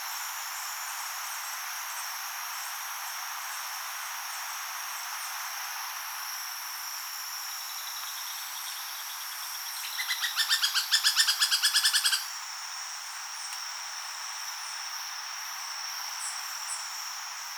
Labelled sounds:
Rufous-tailed Foliage-gleaner (Anabacerthia ruficaudata)
- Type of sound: song